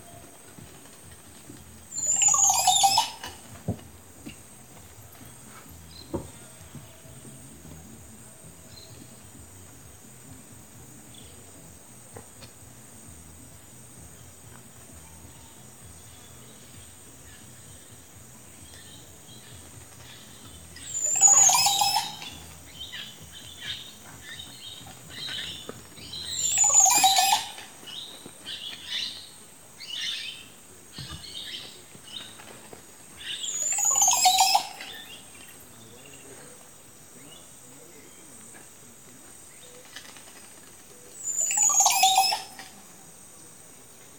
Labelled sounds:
Green Oropendola (Psarocolius viridis)
- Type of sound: song
- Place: Urania, Mitú, Colombia
- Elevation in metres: 170
- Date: 2019-02-16 16:57